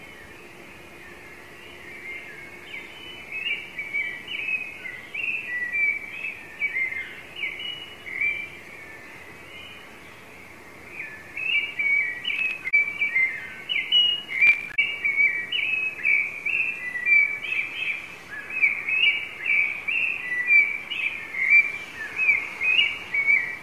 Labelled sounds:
Rufous-bellied Thrush (Turdus rufiventris)
- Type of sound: song
- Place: Porto Alegre, RS, Brazil
- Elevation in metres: 15
- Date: 2011-09-08
- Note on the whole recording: first song at morning